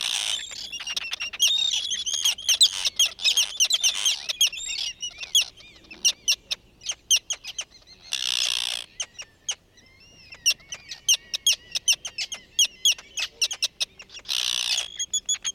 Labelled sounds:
Arctic Tern (Sterna paradisaea)